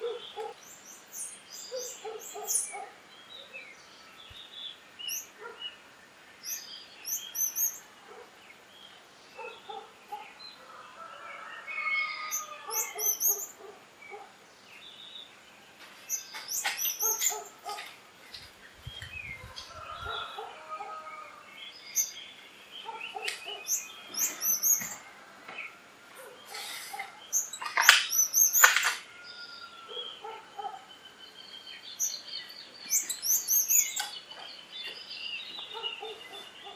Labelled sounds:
Crowned Slaty Flycatcher (Griseotyrannus aurantioatrocristatus)
- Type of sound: song
- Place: Reserva do Setor Sítio de Recreio Caraíbas-Goiânia, Goiás, Brazil
- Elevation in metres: 750
- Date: 2020-10-11 5:44